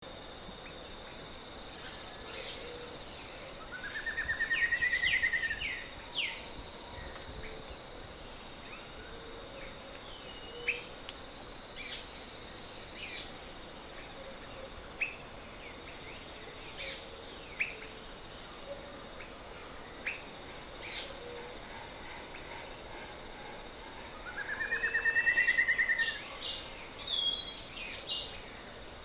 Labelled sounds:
Rusty-breasted Antpitta (Grallaricula ferrugineipectus)
- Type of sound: song
- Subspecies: rara
- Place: Laguna Tabacal, Colombia
- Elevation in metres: 1350
- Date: 2010-01-21 08:00
- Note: Sounds different to some of the other so-called subspecies. Altitude is approx